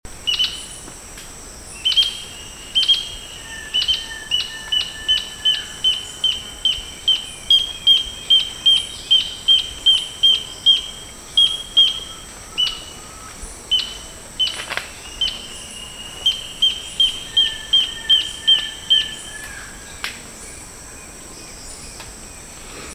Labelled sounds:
Blue-necked Jacamar (Galbula cyanicollis)
- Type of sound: canto/chamado
- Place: Sítio do Seu Esdras - M. Direita, Porto Velho-RO, Rondônia, Brazil
- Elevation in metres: 90
- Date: 2013-12-10 08:50
- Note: remarks:Fotografia do indivíduo; habitat:Amazônia - Terra Firme; recorder:Sony; microphone:Sennheiser ME-066; volume setting:automático; weather:Ensolarado